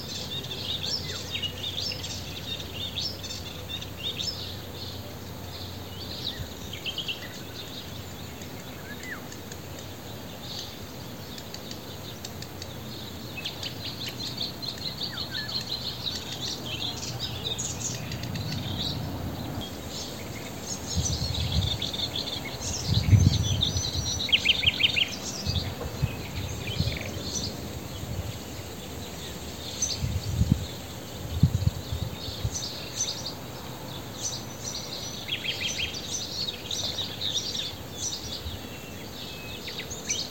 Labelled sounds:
Melodious Warbler (Hippolais polyglotta)
- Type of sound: song